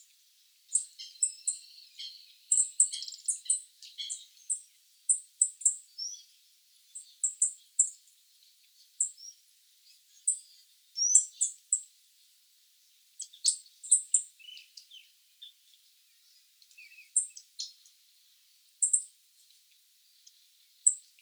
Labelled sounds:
Black-faced Bunting (Emberiza spodocephala)
- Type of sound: call